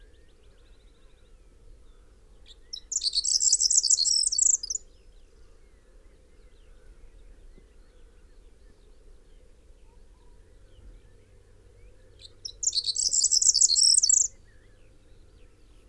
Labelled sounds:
Corn Bunting (Emberiza calandra)